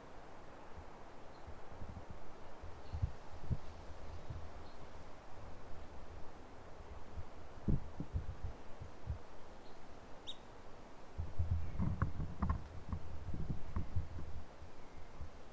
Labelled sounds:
Hammond's Flycatcher (Empidonax hammondii)
- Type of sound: call